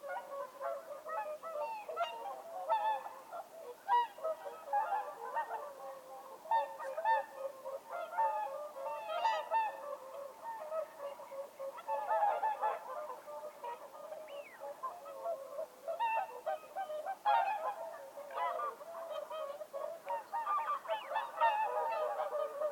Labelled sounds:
Whooper Swan (Cygnus cygnus)